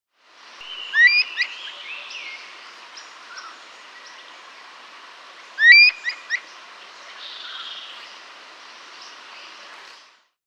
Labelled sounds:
Changeable Hawk-Eagle (Nisaetus cirrhatus)
- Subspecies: cirrhatus